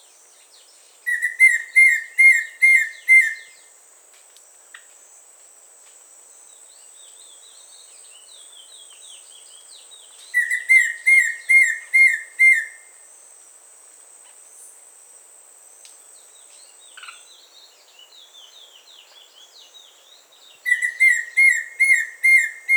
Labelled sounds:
White-shouldered Antbird (Percnostola melanoceps)
- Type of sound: song
- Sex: male
- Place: Reserva Natural Palmarí, Rio Javarí, AM, Brazil
- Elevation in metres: 80
- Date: 2018-09-22 10:00